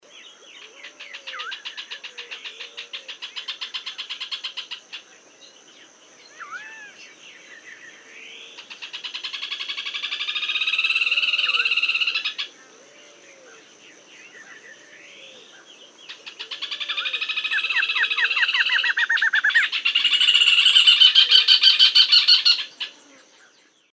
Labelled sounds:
Rufous Hornero (Furnarius rufus)
- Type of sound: call, song
- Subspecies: commersoni
- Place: Pousada Araras, Pantanal, MT, Brazil
- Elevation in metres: 120
- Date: 2003-12-04 08:15
- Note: Near PoconŽ. Seasonally flooded pasture and gallery forest